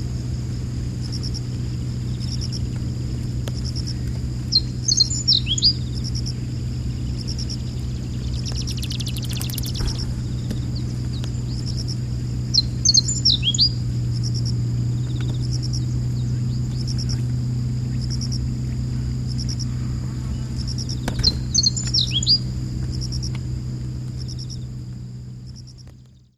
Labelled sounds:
Japanese Reed Bunting (Emberiza yessoensis)
- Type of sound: song